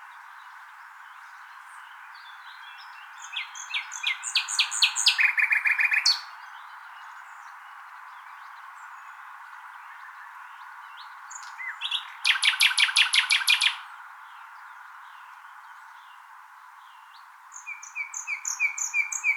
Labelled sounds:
Common Nightingale (Luscinia megarhynchos)
- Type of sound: song